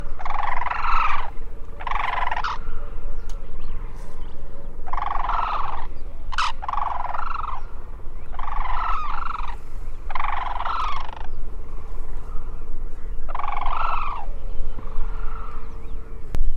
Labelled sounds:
Sarus Crane (Antigone antigone)
- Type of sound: call
- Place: Modasar, Ahmedabad, Gujarat, India
- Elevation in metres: 20
- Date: 2019-01-06 08:30